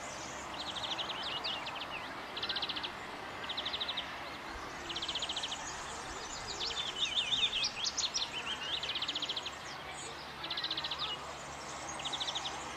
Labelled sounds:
Willow Warbler (Phylloscopus trochilus)
- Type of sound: subsong